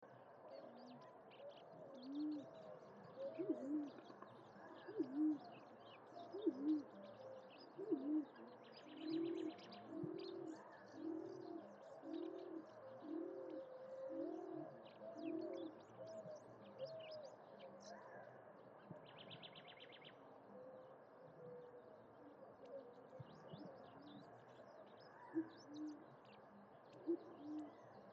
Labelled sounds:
Band-tailed Pigeon (Patagioenas fasciata)
- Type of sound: call, song
- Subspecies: fasciata
- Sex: male
- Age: adult
- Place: Portal, Arizona, United States
- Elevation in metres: 1400
- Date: 2022-04-21 08:28
- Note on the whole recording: two songs, not necessarily from the same bird; not seen; interval shortened at 0:33; about 40 birds present, only the more distant birds singing, those that are less aware of me